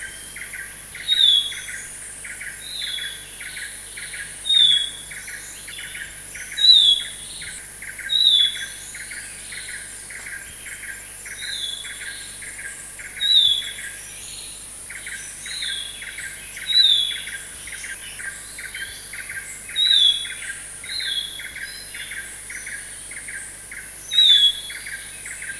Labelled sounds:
Malayan Black-capped Babbler (Pellorneum nigrocapitatum)
- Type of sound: song
- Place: Khao Nor Chu Chi, Krabi, Thailand
- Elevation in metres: 70
- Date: 1988-04-21 07:40
- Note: Two on forest floor, at edge of partially logged forest